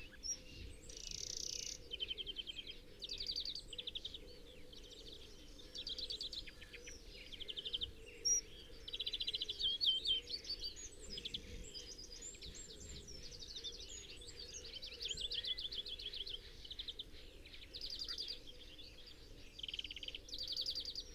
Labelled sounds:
European Greenfinch (Chloris chloris)